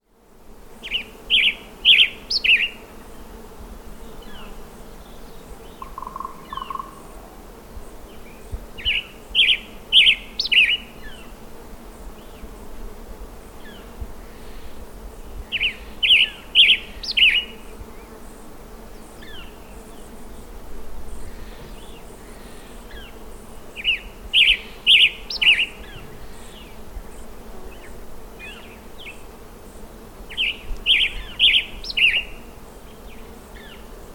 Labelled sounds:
Western Tanager (Piranga ludoviciana)
- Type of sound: song
- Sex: male
- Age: adult
- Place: Mount Bigelow, Santa Catalina Mtns, Pima County, Arizona, United States
- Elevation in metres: 2500
- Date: 2023-06-18 07:23